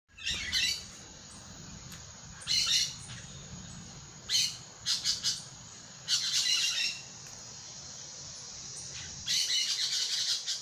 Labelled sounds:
Orange-chinned Parakeet (Brotogeris jugularis)
- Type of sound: song
- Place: El Valle de Antón, Coclé Province, Panama
- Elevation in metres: 600
- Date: 2021-08-04 16:16
- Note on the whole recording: Creek and rain in the background. Unedited recording